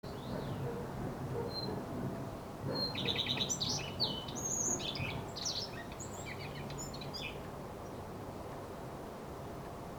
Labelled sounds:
Common Redstart (Phoenicurus phoenicurus)
- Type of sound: song
- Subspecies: phoenicurus
- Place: Viktoriya, gorod Cheboksary, Chuvashia, Russian Federation
- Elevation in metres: 120
- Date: 2019-06-02 16:00